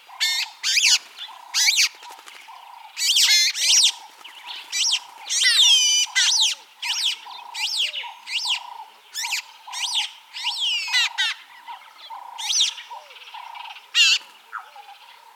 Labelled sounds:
Rufous-tailed Weaver (Histurgops ruficauda)
- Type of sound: call